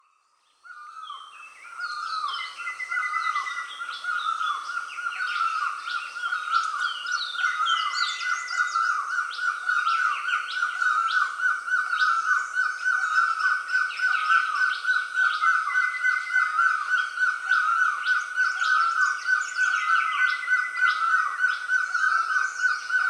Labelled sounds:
Great Barbet (Psilopogon virens)
- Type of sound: song
- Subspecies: virens
- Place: Tambon Mae Ai, Amphoe Mae Ai, Chang Wat Chiang Mai, Thailand
- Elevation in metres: 1400
- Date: 2016-03-05 10:00